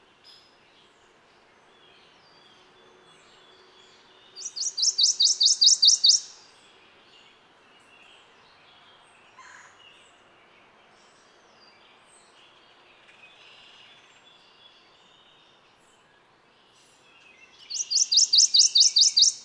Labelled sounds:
Prothonotary Warbler (Protonotaria citrea)